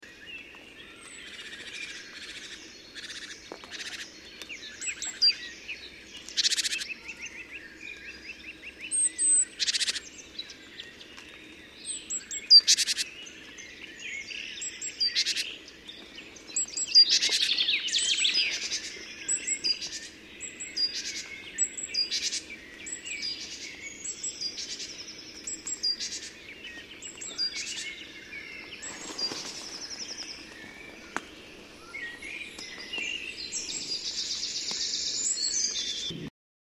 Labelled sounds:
Great Tit (Parus major)
- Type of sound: call
- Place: Vaux-en-Bugey, Ain, Auvergne-Rhône-Alpes, France
- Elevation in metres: 600
- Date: 2018-04-12 08:00